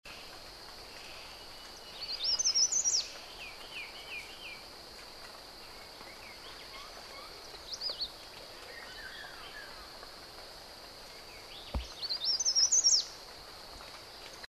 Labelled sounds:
Island Leaf Warbler (Phylloscopus poliocephalus)
- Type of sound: song
- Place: below 'Ambua Lodge', Southern Highlands, Papua New Guinea
- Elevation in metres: 1800
- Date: 2008-07-28 09:00